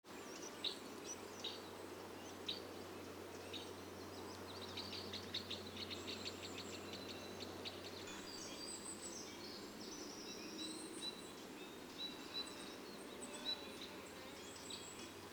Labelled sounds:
Two-barred Crossbill (Loxia leucoptera)
- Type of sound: call
- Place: Almö, Almnäs Hjo Västergötland, Sweden
- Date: 2011-08-04 05:31